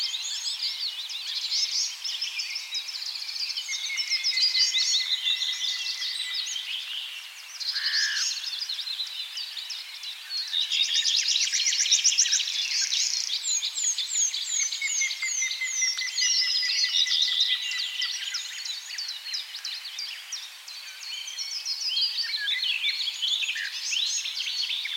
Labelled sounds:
Grey-headed Woodpecker (Picus canus)
- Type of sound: song
- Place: Hesse (near Ober-Mörlen), Darmstadt, Hessen, Germany
- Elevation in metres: 320
- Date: 2017-04-30 08:30